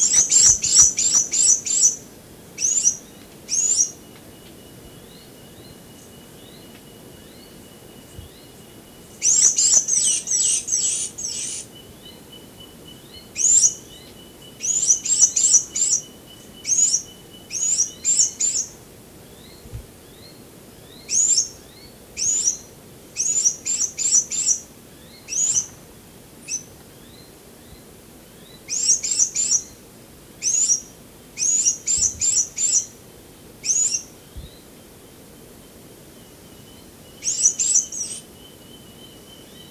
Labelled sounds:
Blue-winged Mountain Tanager (Anisognathus somptuosus)
- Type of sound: call